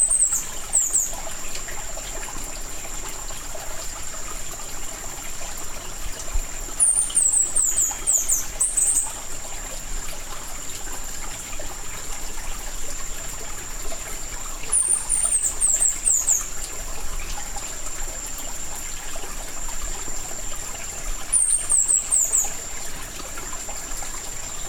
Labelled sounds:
Band-tailed Barbthroat (Threnetes ruckeri)
- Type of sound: song